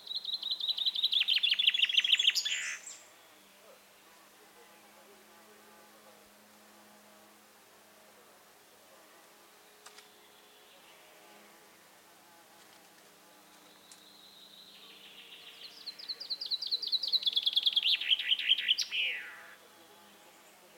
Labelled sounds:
Common Chaffinch (Fringilla coelebs)
- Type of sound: song